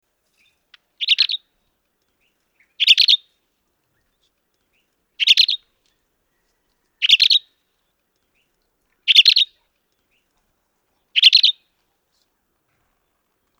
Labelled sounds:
Brown-tailed Rock Chat (Oenanthe scotocerca)
- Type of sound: song
- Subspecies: turkana
- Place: Sof Omar, Ethiopia
- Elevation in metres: 1200
- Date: 2015-01-01 06:50
- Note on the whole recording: songs from the same bird as in XC276885, in response to playback of that cut